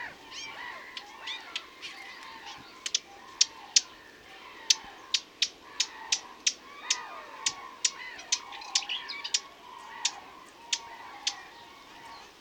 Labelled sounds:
Lesser Whitethroat (Curruca curruca)
- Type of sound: "tak" and "djih", call
- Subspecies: curruca
- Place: Sääre, Saaremaa Parish, Saare maakond, Estonia
- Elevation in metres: 0
- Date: 2020-07-10 06:00